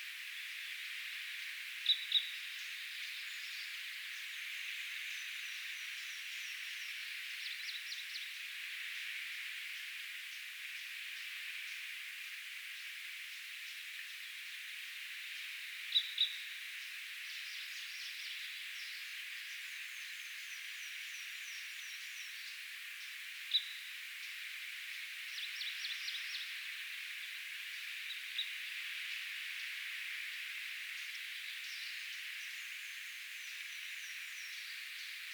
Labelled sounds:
Red Crossbill (Loxia curvirostra)
- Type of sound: call